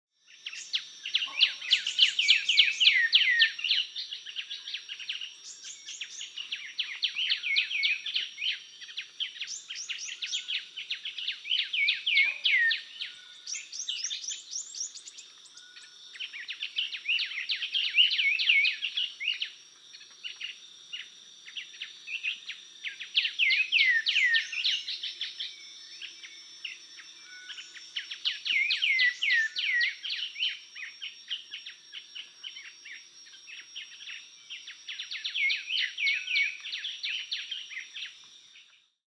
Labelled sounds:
Rufous-crowned Babbler (Malacopteron magnum)
- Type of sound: call, song
- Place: Jenut Muda trail. Taman Negara, Pahang, Malaysia
- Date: 2014-05-30 09:30